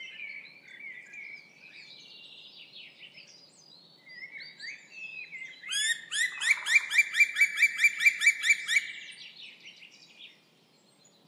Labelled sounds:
Black Woodpecker (Dryocopus martius)
- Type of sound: call
- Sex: male
- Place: Oder-Spree (near Storkow (Mark)), Brandenburg, Germany
- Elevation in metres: 40
- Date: 2022-04-04 06:45